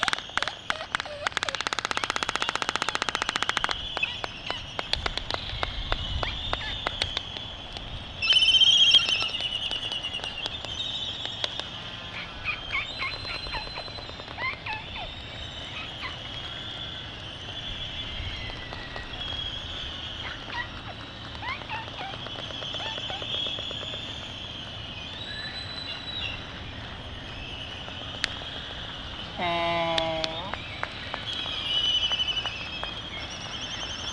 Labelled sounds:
Laysan Albatross (Phoebastria immutabilis)